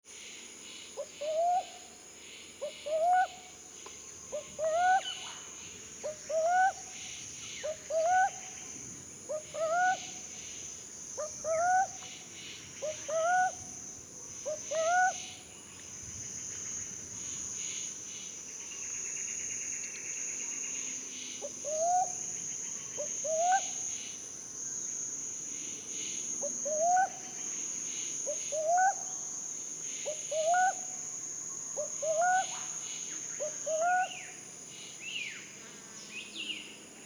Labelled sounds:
Brown Cuckoo-Dove (Macropygia phasianella)
- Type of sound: song
- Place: Australia Lake Eacham, Atherton Tableland Qld, Australia
- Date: 2011-12-25 17:08